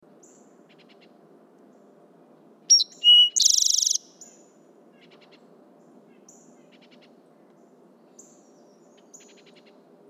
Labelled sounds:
Eastern Towhee (Pipilo erythrophthalmus)
- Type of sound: song
- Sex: male
- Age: adult
- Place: Beaver Brook Great Meadow, Hollis, Hillsborough County, New Hampshire, United States
- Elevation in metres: 60
- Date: 2019-08-02 08:30